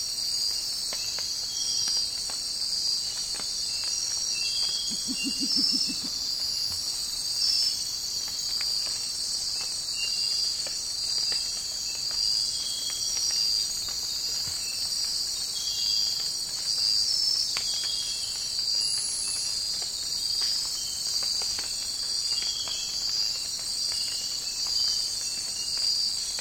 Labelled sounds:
Spectacled Owl (Pulsatrix perspicillata)